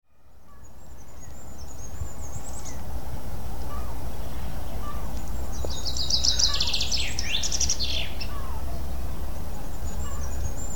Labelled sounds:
Common Chaffinch (Fringilla coelebs)
- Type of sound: song
- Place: Jolkby, Kirkkonummi, Uusimaa, Finland
- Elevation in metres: 50
- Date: 2014-03-27 10:52